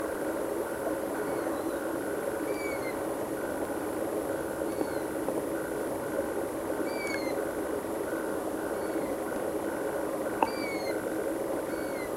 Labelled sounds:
Long-eared Owl (Asio otus)
- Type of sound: begging call, hatchling or nestling
- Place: Kaiserslautern (near Mehlingen), Rheinland-Pfalz, Germany
- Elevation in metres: 320
- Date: 2021-06-10 22:00